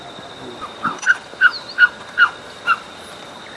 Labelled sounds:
Striped Owl (Asio clamator)
- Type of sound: alarm call, song
- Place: Setor Samambaia, mata seca, perto da UFG-Agronomia, Goiânia-Goiás, Brazil
- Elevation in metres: 750
- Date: 2019-09-21 5:08